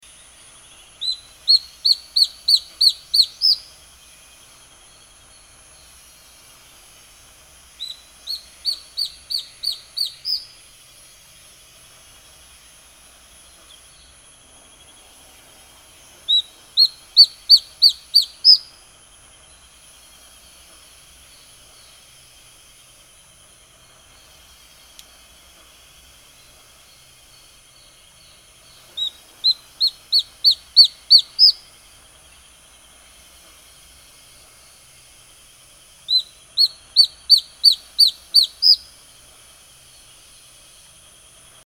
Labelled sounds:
Magdalena Antbird (Sipia palliata)
- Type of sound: song
- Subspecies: palliata
- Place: Bellavista Reserve, Victoria, Caldas, Colombia
- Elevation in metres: 950
- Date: 2011-06-30 10:00
- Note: natural vocalization; song from a male bird, from neighboring territory to the one in XC82507